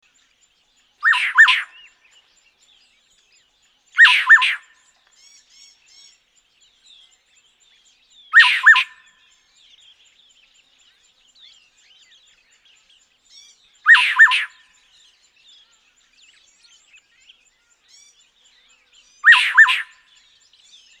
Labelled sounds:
Black-headed Gonolek (Laniarius erythrogaster)
- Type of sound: song
- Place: Gambela, trail from the Metu road to the Baro River, Ethiopia
- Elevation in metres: 460
- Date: 2014-12-14 15:40
- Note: natural vocalization; song from a pair of birds moving at mid-height through dense second growth